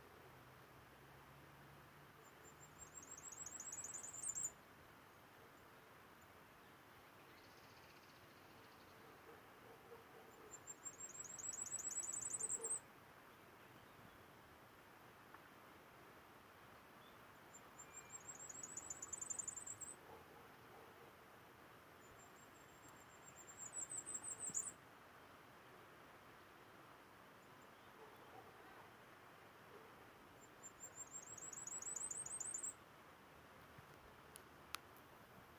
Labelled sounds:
Common Firecrest (Regulus ignicapilla)
- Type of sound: song